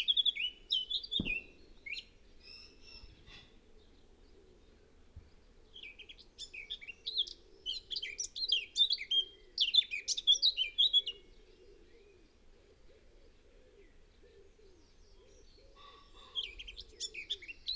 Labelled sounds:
Eurasian Blackcap (Sylvia atricapilla)
- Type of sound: song